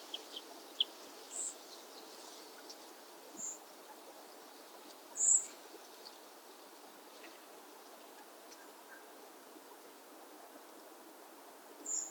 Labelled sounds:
Common Blackbird (Turdus merula)
- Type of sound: call